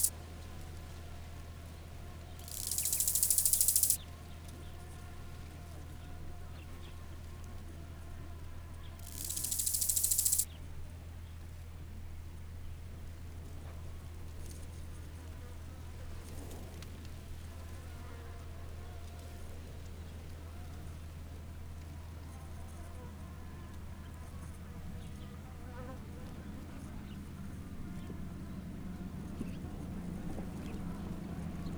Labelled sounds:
Aegean Match Grasshopper (Ochrilidia pruinosa)
- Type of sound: calling song